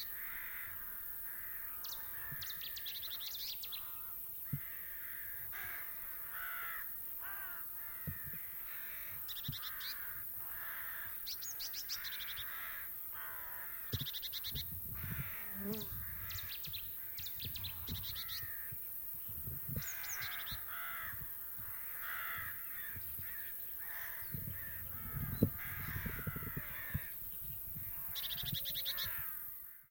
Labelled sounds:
Azure Tit (Cyanistes cyanus)
- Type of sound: call
- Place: İle awdanı, Almatı oblısı, Kazakhstan
- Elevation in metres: 600
- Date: 2017-07-03 06:00
- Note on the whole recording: Small group comprising ad and juveniles in reedbed and scrubby edge